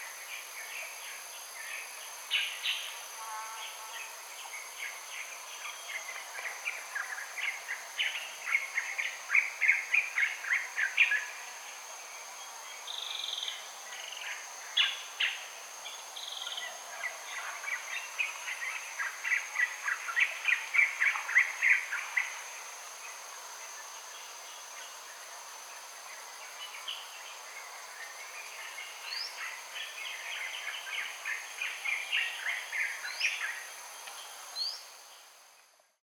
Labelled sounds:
Yellow-whiskered Greenbul (Eurillas latirostris)